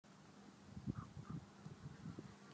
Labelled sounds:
Northern Raven (Corvus corax)
- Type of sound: call
- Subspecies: corax
- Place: Punta Mesco, Province of La Spezia, Liguria, Italy
- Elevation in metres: 320
- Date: 2016-11-01 12:30
- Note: Bird flying over the sea, heading toward E